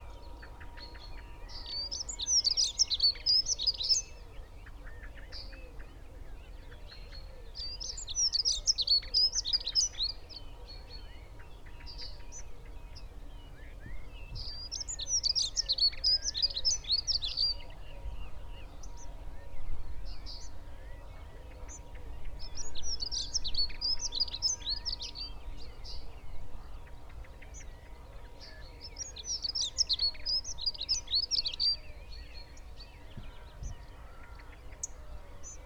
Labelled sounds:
Dunnock (Prunella modularis)
- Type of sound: song
- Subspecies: modularis
- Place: Ryedale District (near Helperthorpe), North Yorkshire, England, United Kingdom
- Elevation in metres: 90
- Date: 2020-04-10 06:41